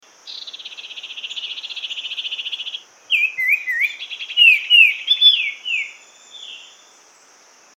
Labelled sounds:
Common Iora (Aegithina tiphia)
- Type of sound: call, song
- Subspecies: multicolor
- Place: Sinharaja NP, Ratnapura, Sri Lanka
- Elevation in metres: 500
- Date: 2014-12-14